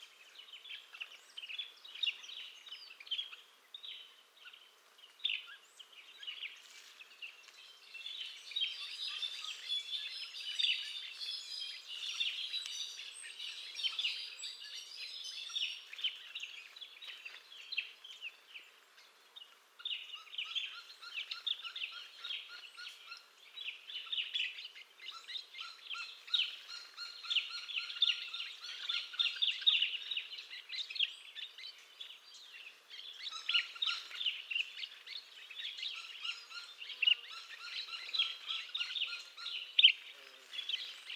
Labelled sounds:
Grey Silky-flycatcher (Ptiliogonys cinereus)
- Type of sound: call